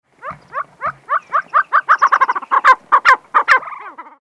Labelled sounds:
Tibetan Snowcock (Tetraogallus tibetanus)
- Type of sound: song
- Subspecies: aquilonifer
- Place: Gangri Tokar (near Shukseb), Lasa Shi, Xizang Zizhiqu, China
- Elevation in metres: 4650
- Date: 2020-10-11 11:00
- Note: ssp. aquilonifer, per The Avifauna of Xizang, 1983